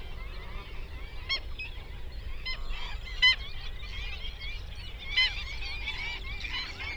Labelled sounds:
Black-winged Stilt (Himantopus himantopus)
- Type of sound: flight call
- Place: Mas d'Agon, Camargue, France
- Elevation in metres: 0
- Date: 2023-07-10 08:30